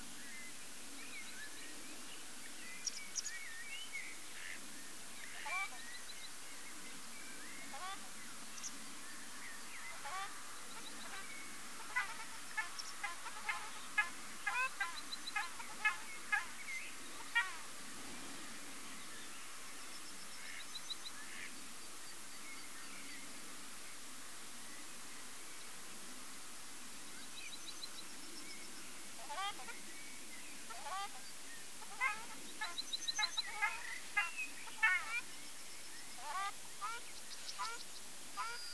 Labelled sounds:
Ruddy Shelduck (Tadorna ferruginea)